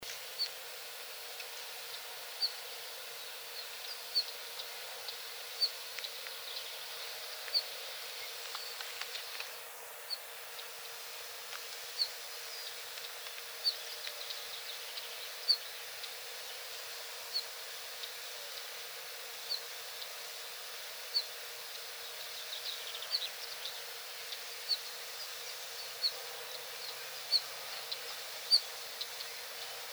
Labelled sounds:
Northern Wheatear (Oenanthe oenanthe)
- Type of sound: call
- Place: Roemerhof near Lauffen am Neckar, Germany
- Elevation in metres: 180
- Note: Natural vocalizations. Recorded with inferior equipment